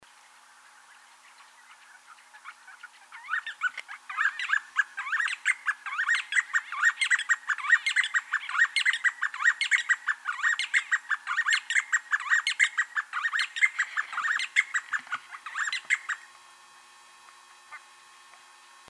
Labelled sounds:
D'Arnaud's Barbet (Trachyphonus darnaudii)
- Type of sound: song
- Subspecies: darnaudii
- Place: Rd to Lake Bogoria, Baringo County, Kenya
- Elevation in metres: 1200
- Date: 2018-11-19 08:15